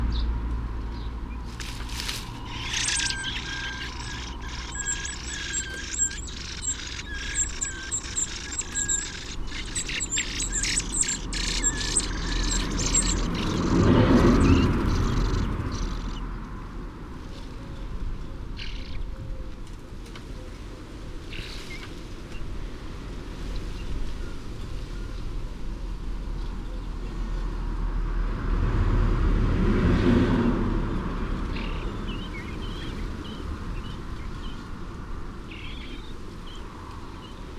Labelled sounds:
Common Blackbird (Turdus merula)
- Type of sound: begging call, call
- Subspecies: merula
- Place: Ryedale District (near East Lutton), North Yorkshire, England, United Kingdom
- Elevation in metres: 80
- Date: 2009-07-12